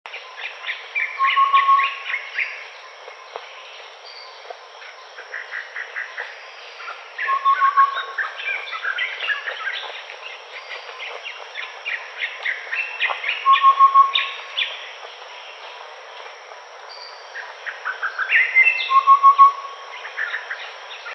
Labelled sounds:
Willard's Sooty Boubou (Laniarius willardi)
- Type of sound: song
- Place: Buhoma2, Bwindi Impenetrable Forest, Uganda
- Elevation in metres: 1500
- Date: 2012-09-05 12:30
- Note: Greenbul sp. in the background